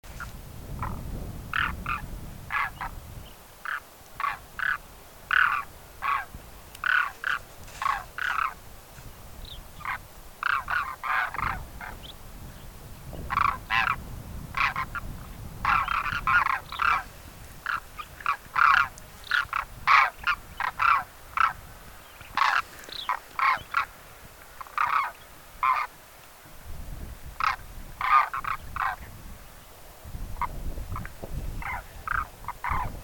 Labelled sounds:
Demoiselle Crane (Grus virgo)
- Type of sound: flight call
- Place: Lala-Naliya Grassland Reserve, Kutch, Gujarat (approx location), India
- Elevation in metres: 80
- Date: 2012-02-19 10:30